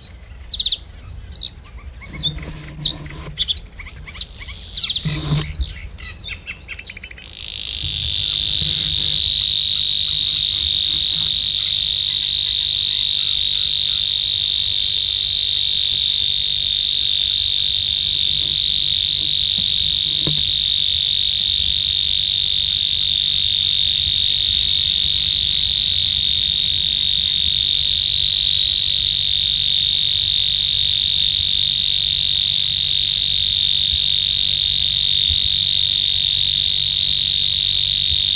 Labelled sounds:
Savi's Warbler (Locustella luscinioides)
- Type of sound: song